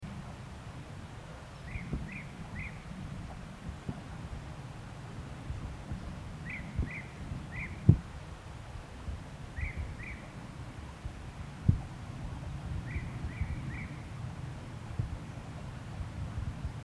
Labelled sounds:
European Bee-eater (Merops apiaster)
- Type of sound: call, flight call
- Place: Las Hurdes (near Erías), Cáceres, Extremadura, Spain
- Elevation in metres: 650
- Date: 2022-08-06 10:00